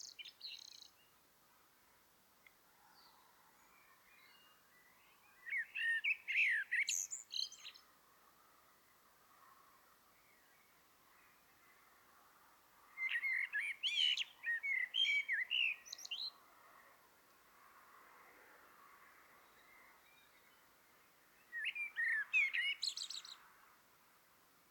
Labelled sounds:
Common Blackbird (Turdus merula)
- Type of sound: song